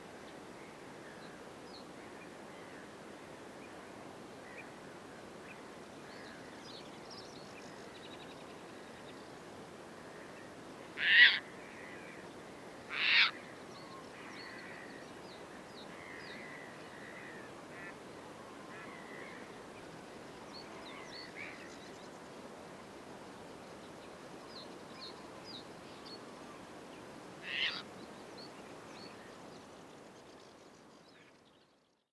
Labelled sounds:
Caspian Tern (Hydroprogne caspia)